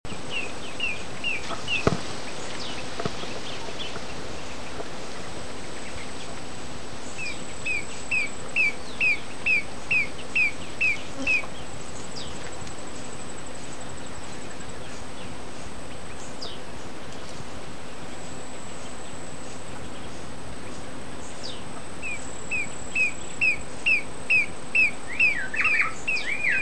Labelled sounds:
Narrow-billed Antwren (Formicivora iheringi)
- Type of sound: song
- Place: Boa Nova, BA - dry forest, Brazil
- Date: 2008-02-11